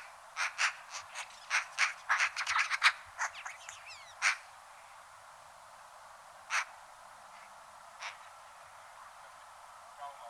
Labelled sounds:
Eurasian Magpie (Pica pica)